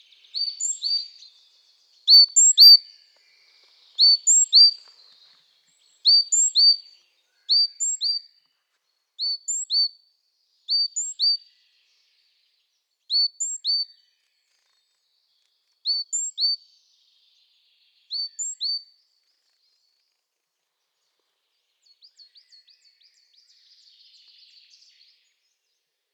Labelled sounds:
Coal Tit (Periparus ater)
- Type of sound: alarm call, call
- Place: Grande-Rivière Château, Jura, Bourgogne-Franche-Comté, France
- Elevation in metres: 1100
- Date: 2021-04-05 07:00